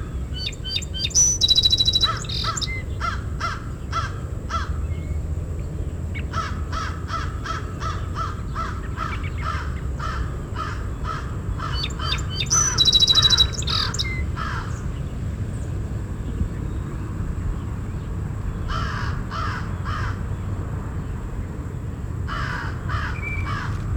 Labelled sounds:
Song Sparrow (Melospiza melodia)
- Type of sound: song